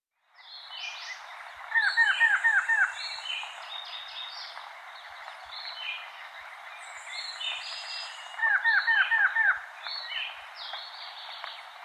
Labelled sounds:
Variable Antshrike (Thamnophilus caerulescens)